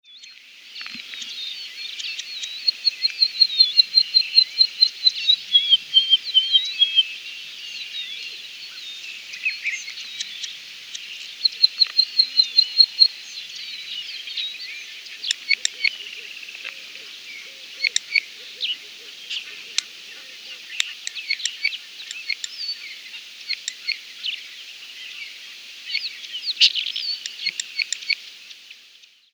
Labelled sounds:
Desert Cisticola (Cisticola aridulus)
- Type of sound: call, song
- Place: Bushwillow Estate, Vaalkop Dam Nature Reserve, near Beestekraal, North West, South Africa
- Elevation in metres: 1000
- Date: 2015-12-30 09:00
- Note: Whistled songs, plus occasional alarm calls and audible wing-snaps by a (presumed) male displaying over its territory